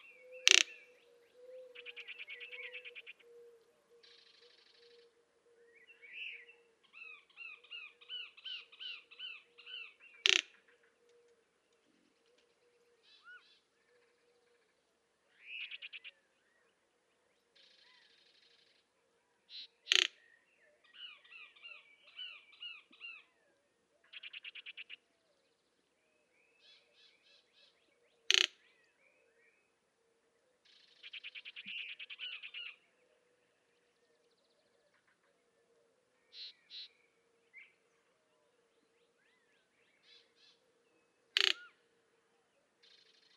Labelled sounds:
Greater Roadrunner (Geococcyx californianus)
- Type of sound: bill rattle